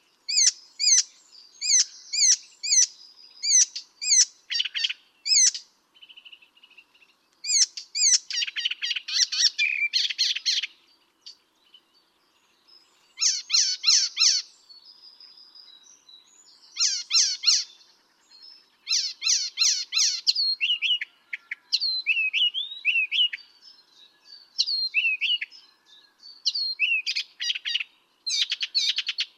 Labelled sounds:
Icterine Warbler (Hippolais icterina)
- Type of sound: song